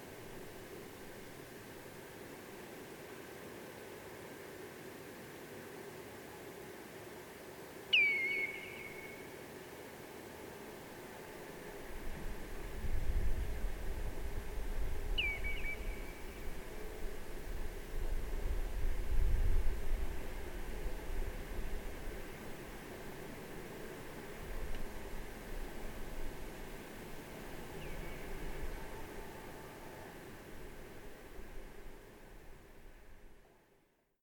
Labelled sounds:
Common Redshank (Tringa totanus)
- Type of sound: nocturnal flight call